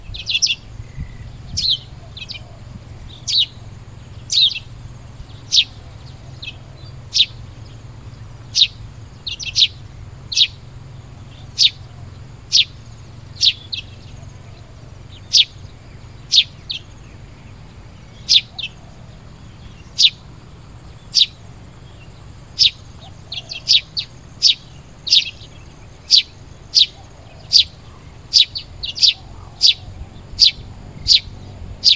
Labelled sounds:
Plain-backed Sparrow (Passer flaveolus)
- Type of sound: call
- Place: Tambon Sop Pat, Amphoe Mae Mo, Chang Wat Lampang, Thailand
- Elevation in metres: 320
- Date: 2021-10-23 09:00